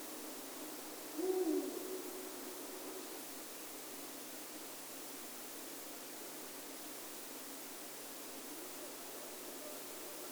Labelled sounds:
Eurasian Eagle-Owl (Bubo bubo)
- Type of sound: song